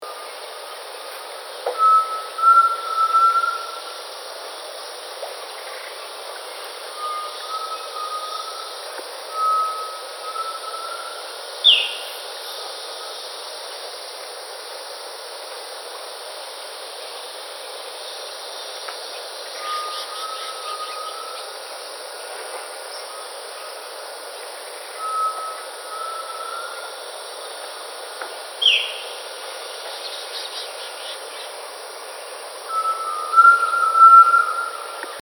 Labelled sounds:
Undulated Tinamou (Crypturellus undulatus)
- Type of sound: song
- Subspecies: yapura
- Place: Yasuní Research Station, Parque Nacional Yasuní, Orellana, Ecuador
- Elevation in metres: 280
- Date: 2008-01-03 05:00